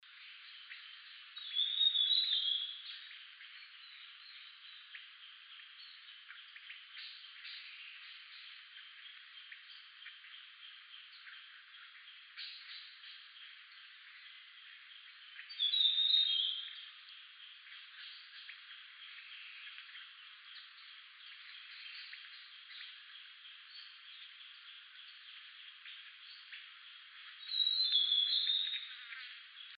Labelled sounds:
Uganda Woodland Warbler (Phylloscopus budongoensis)
- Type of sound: song
- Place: Zimmerman Plot, Kakamega Forest, Kenya
- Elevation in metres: 1625
- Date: 2012-02-29 11:30